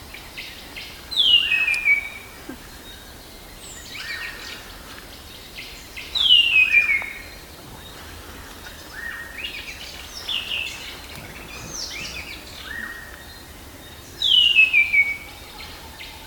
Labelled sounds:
Spotted Ground Thrush (Geokichla guttata)
- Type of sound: song
- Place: Dlinza Forest, Eshowe, South Africa
- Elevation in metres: 500
- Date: 2019-11-12 10:30